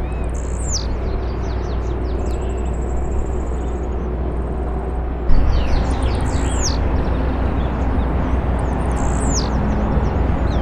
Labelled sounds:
Blue-black Grassquit (Volatinia jacarina)
- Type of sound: song